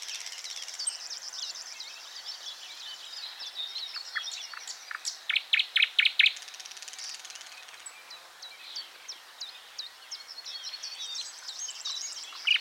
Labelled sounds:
Thrush Nightingale (Luscinia luscinia)
- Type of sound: song